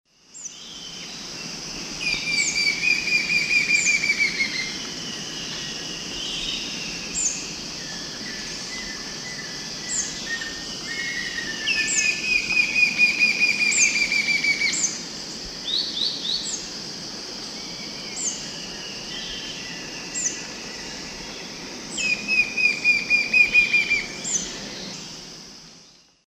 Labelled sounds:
Duida Woodcreeper (Lepidocolaptes duidae)
- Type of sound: song
- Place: Orellana: 'Maxus' road km 37 (27 km SSE Pompeya), Ecuador
- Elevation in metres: 275